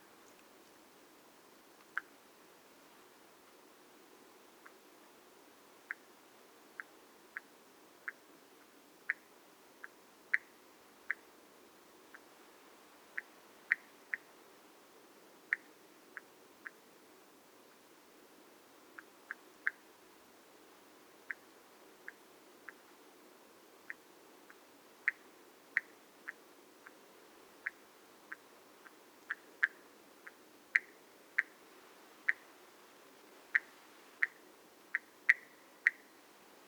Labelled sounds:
European Nightjar (Caprimulgus europaeus)